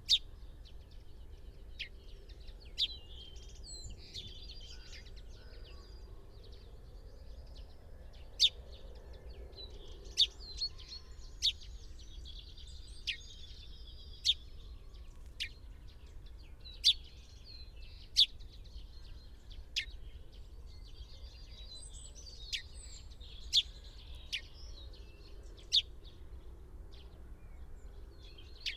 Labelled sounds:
Eurasian Tree Sparrow (Passer montanus)
- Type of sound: call